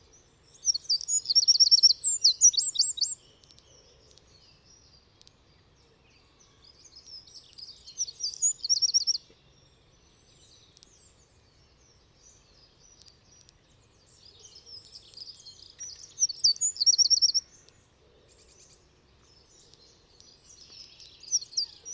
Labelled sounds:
Eurasian Wren (Troglodytes troglodytes)
- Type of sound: song
- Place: Plélan-le-Grand, Ille-et-Vilaine, Bretagne, France
- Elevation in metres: 110
- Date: 2021-02-21 12:25
- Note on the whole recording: Tascam DR05 and Dodotronic parabole. Garrulus glandarius imitates Buteo buteo